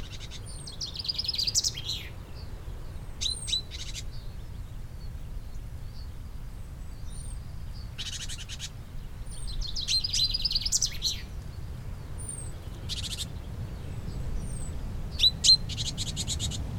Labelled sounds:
Great Tit (Parus major)
- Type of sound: call